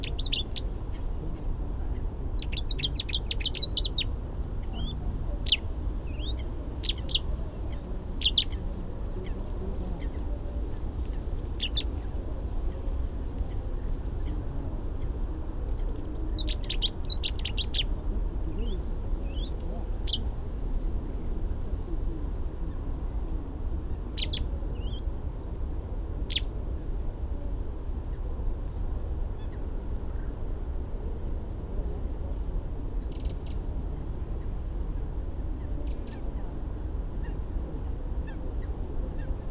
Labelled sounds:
Cetti's Warbler (Cettia cetti)
- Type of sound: song
- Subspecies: cetti
- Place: City of Leeds (near Swillington), West Yorkshire, England, United Kingdom
- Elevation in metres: 10
- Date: 2018-09-22 11:22